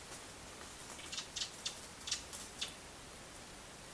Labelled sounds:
Redwing (Turdus iliacus)
- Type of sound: alarm call, nocturnal flight call
- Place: Plévin, Côtes-d'Armor, Bretagne, France
- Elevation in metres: 190
- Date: 2020-10-11 04:00